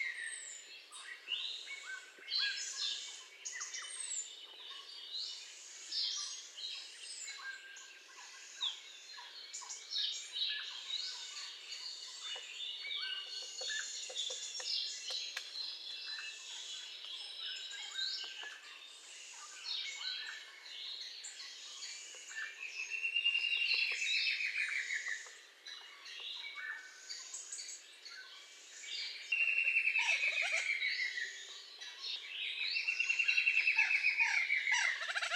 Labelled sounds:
Pale-billed Woodpecker (Campephilus guatemalensis)
- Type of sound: call